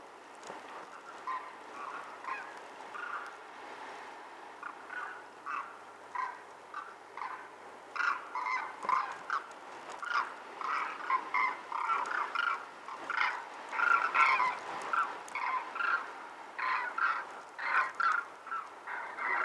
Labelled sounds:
Demoiselle Crane (Grus virgo)
- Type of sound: nocturnal flight call